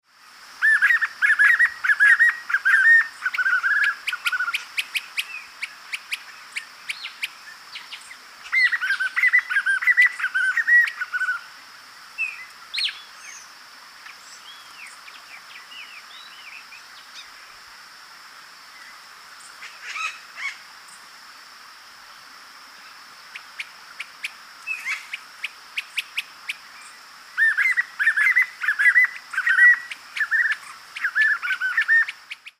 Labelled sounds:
White-eared Puffbird (Nystalus chacuru)
- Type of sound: duet, song
- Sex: female, male
- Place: Caiapônia, Goiás, Brazil
- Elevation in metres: 700
- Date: 2015-06-06 10:00